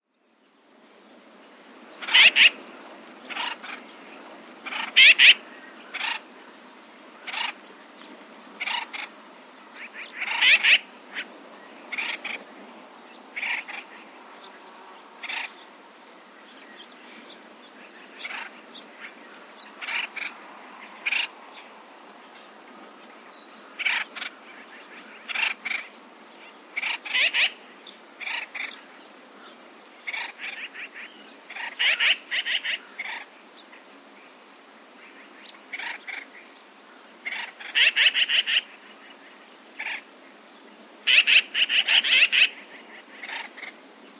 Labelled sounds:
Yellow-billed Magpie (Pica nuttalli)
- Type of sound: call
- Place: Bradley, Monterey County, California, United States
- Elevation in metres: 280
- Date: 2014-09-28 18:17
- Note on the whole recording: I heard this bird in an olive orchard in a rural area with vineyards in an oak savannah. This was originally posted as a mystery. The first vocalization in my original recording was of an Acorn Woodpecker, and although it was the quieter background species, I have edited it out of this version to eliminate confusion